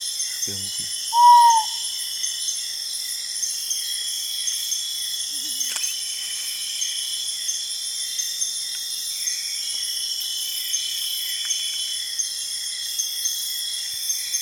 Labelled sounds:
Reddish Scops Owl (Otus rufescens)
- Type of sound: song
- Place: Way Kambas National Park, Lampung Region, Sumatra, Indonesia
- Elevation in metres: 50
- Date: 2009-09-13